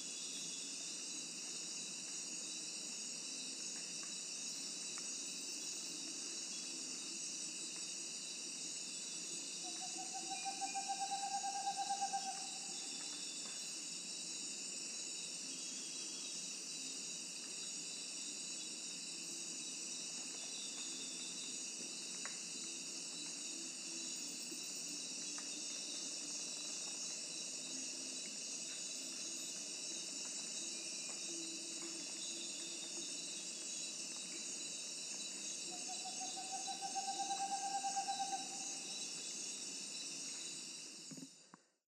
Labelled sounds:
Tawny-bellied Screech Owl (Megascops watsonii)
- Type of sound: song